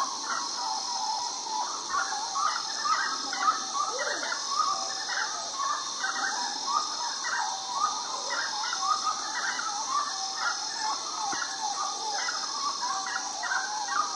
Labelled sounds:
Starred Wood Quail (Odontophorus stellatus)
- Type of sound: song